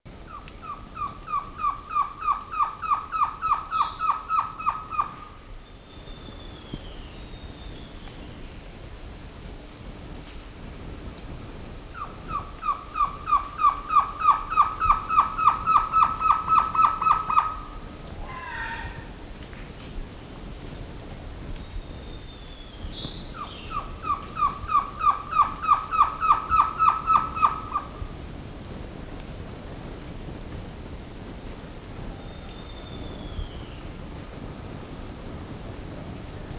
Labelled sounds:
Green-backed Trogon (Trogon viridis)
- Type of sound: call
- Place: Noel Kempff Mercado National Park, El Ecanto, Bolivia
- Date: 2002-11-28 06:30
- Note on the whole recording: Perch height 18 m. Distance to mike: 25 m. four bouts of calling by a male. Habitat: Evergreen lowland forest, Terra firme forest. Ref: NKM12B251